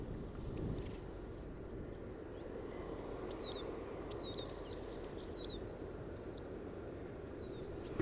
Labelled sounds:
Eurasian Siskin (Spinus spinus)
- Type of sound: flight call
- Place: Carolles, Manche, Normandie, France
- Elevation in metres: 40
- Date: 2021-09-28 10:30